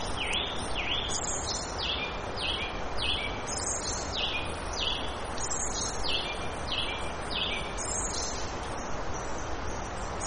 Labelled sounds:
Ochre-breasted Tanager (Chlorothraupis stolzmanni)